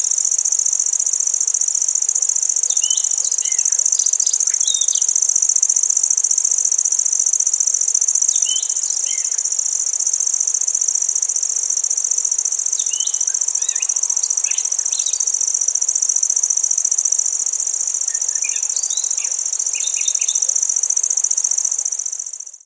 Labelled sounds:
Lanceolated Warbler (Locustella lanceolata)
- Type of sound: song